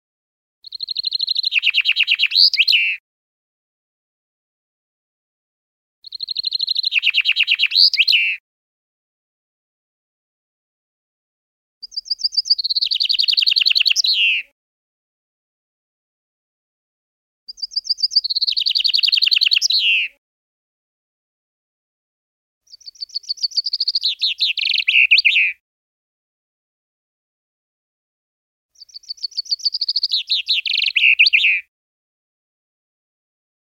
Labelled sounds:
Common Chaffinch (Fringilla coelebs)
- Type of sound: Song
- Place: Ourem, Portugal